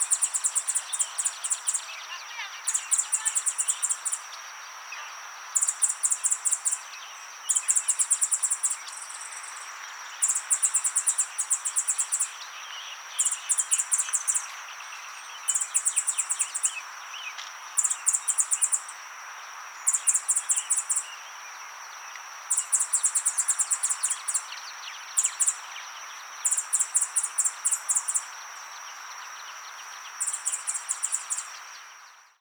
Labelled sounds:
Red Fody (Foudia madagascariensis)
- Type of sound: song